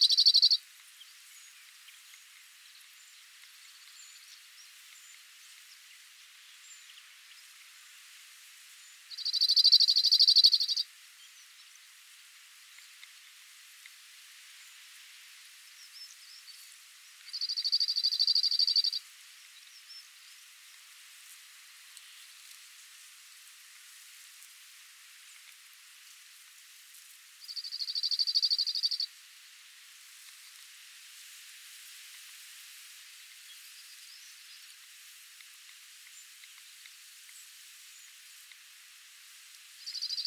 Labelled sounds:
Cirl Bunting (Emberiza cirlus)
- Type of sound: song